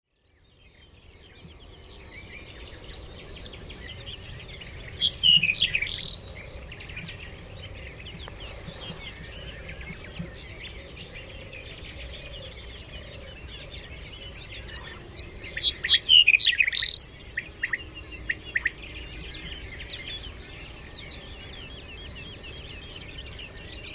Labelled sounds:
Black-headed Bunting (Emberiza melanocephala)
- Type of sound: song
- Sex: male
- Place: Momperone, Provincia di Alessandria, Piedmont, Italy
- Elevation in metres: 420
- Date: 2018-06-11 10:58